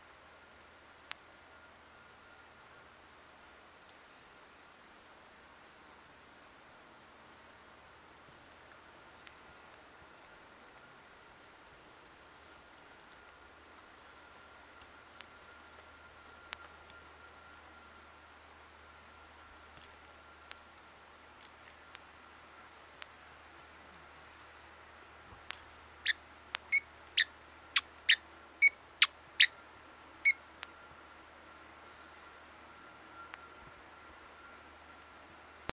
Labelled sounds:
Hooded Visorbearer (Augastes lumachella)
- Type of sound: song